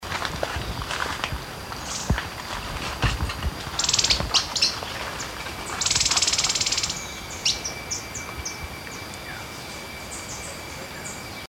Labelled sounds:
Foothill Stipplethroat (Epinecrophylla spodionota)
- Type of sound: call
- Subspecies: spodionota
- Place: Napo: Napo Galeras, Ecuador
- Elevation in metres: 1175
- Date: 2005-09-29 08:45